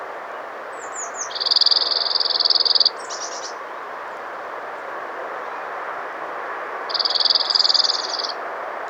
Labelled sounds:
Cirl Bunting (Emberiza cirlus)
- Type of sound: song
- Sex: male
- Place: Arrondissement de Carcassonne (near Palaja), Aude, Occitanie, France
- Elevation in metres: 160
- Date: 2023-04-03 19:00